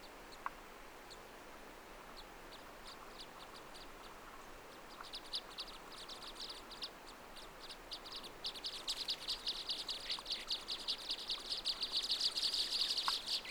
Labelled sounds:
Red Crossbill (Loxia curvirostra)
- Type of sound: call